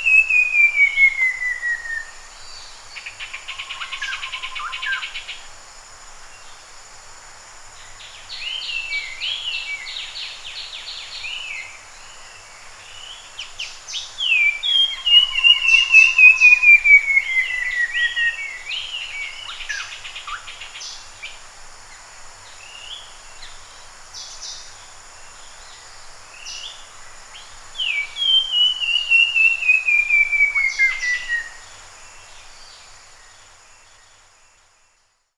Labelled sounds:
Rufous-crowned Babbler (Malacopteron magnum)
- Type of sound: song